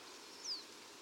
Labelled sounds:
Common Reed Bunting (Emberiza schoeniclus)
- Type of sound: flight call
- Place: Carneville, Manche, Normandie, France
- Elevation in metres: 80
- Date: 2020-11-09 09:00